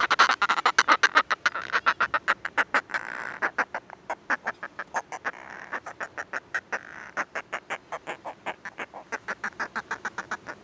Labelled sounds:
Northern Fulmar (Fulmarus glacialis)
- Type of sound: call